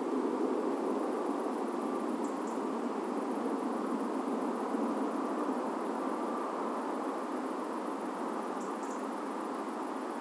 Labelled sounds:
European Robin (Erithacus rubecula)
- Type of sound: call